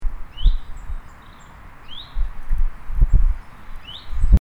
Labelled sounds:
Common Chaffinch (Fringilla coelebs)
- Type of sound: call
- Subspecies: gengleri
- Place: Great Britain, Rutland, England, United Kingdom
- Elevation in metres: 110
- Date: 2021-02-05 11:00